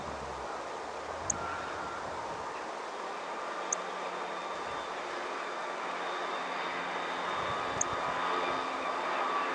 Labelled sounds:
Rustic Bunting (Emberiza rustica)
- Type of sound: call
- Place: Malmö, Malmö Municipality, Skåne län, Sweden
- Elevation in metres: 10
- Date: 2021-10-09 18:03
- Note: Recording using Sony ICD-SX2000 alone. Bird around 3 meters away only (on ground). No filtering applied